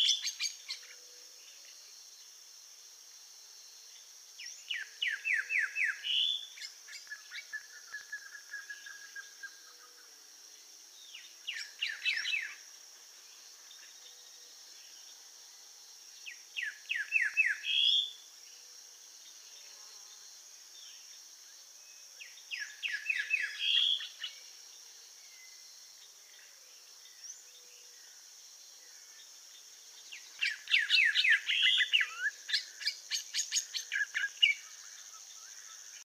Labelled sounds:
Blue-grey Saltator (Saltator coerulescens)